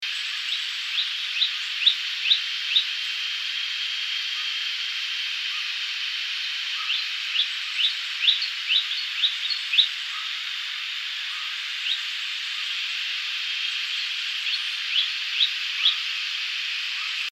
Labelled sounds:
Clicking Shrike-babbler (Pteruthius intermedius)
- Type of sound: song
- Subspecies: intermedius
- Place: Lo Xo pass, Vietnam
- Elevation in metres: 1100
- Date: 2010-03-13